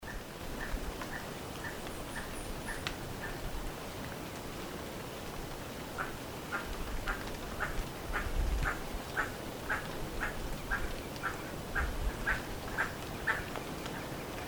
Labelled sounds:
Ochre-breasted Brushfinch (Atlapetes semirufus)
- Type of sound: song
- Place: Municipio El Calvario (Meta), Colombia
- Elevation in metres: 2100
- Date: 2012-03-03 08:52